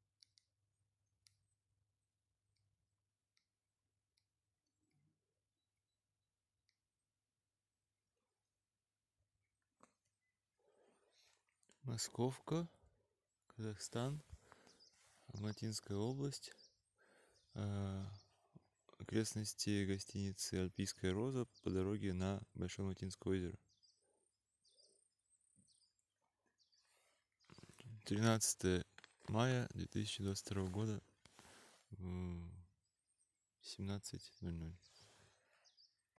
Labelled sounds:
Coal Tit (Periparus ater)
- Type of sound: song